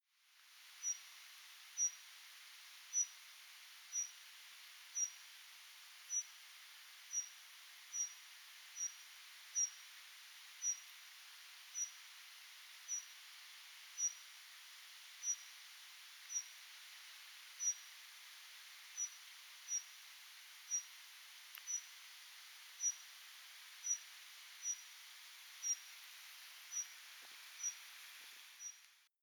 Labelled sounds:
Blue-capped Redstart (Phoenicurus coeruleocephala)
- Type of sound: call
- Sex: male
- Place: Pangoot, Nainital, Uttarakhand, India
- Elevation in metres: 2300
- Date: 2011-02-14 16:30
- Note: Call of a male, extracted from a video (Audacity, duplicated left channel)